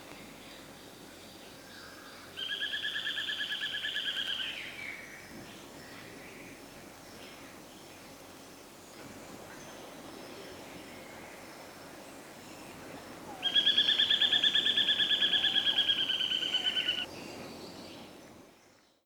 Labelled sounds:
Spot-throated Flameback (Dinopium everetti)
- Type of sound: call